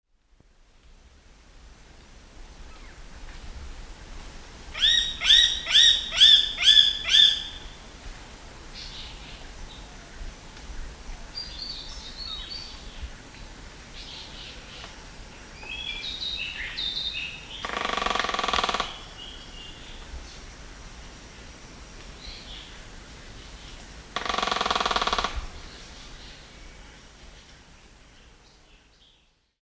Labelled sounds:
Pale-headed Woodpecker (Gecinulus grantia)
- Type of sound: song
- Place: Seima Biodiversity Conservation Area, Cambodia
- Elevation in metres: 400